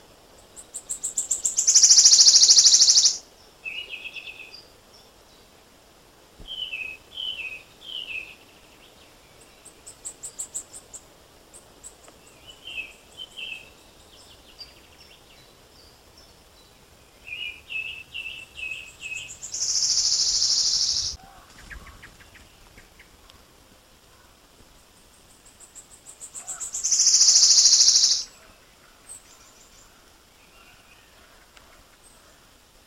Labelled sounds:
Wood Warbler (Phylloscopus sibilatrix)